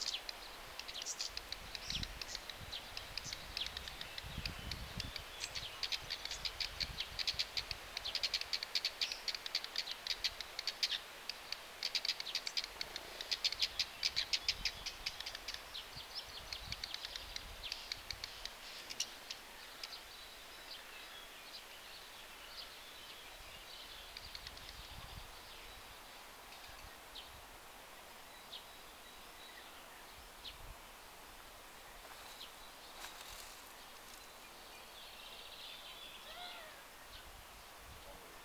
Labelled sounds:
Black Redstart (Phoenicurus ochruros)
- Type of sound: alarm call